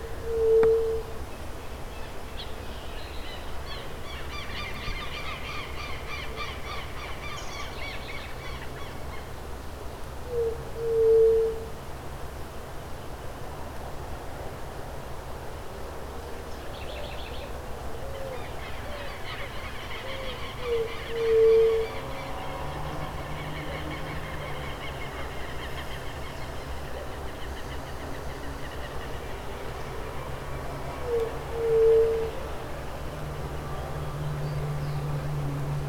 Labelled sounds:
White-tipped Dove (Leptotila verreauxi)
- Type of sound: song